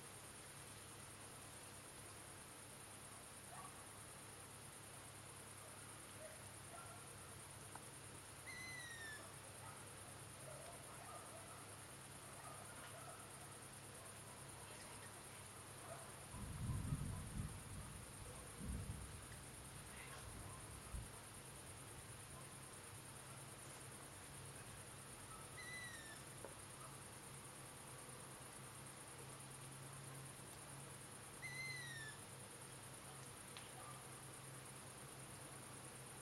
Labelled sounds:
Long-eared Owl (Asio otus)
- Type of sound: begging call